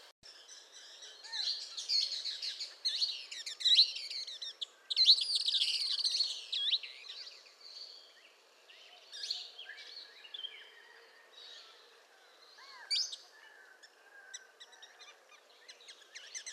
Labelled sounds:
Thick-billed Kingbird (Tyrannus crassirostris)
- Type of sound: call